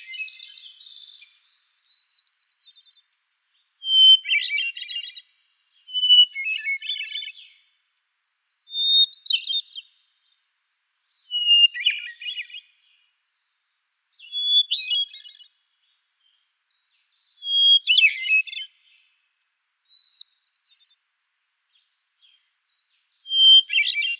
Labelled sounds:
Hermit Thrush (Catharus guttatus)
- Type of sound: song